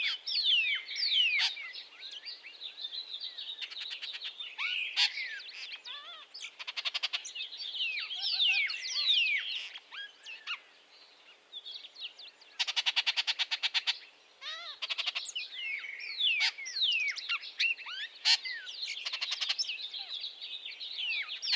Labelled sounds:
Bullock's Oriole (Icterus bullockii)